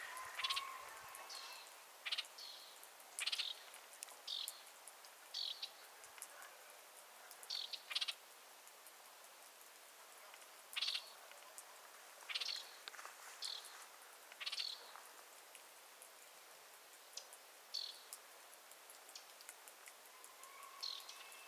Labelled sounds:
Spotted Wren (Campylorhynchus gularis)
- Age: adult
- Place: La Noria, Xalisco, Nayarit, Mexico
- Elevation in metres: 1600
- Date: 2022-12-22 08:30